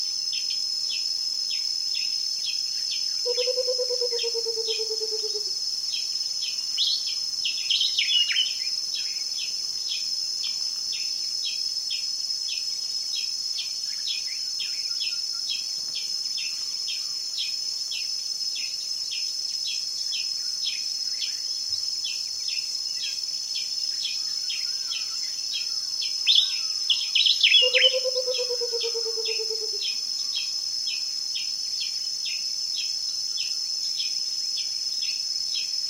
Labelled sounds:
Burchell's Coucal (Centropus burchellii)
- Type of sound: call
- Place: Grahamstown, Western District, Eastern Cape, South Africa
- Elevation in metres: 600
- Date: 2015-12-07 05:00
- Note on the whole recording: Bird heard calling in the dawn chorus of a suburban garden from thick bush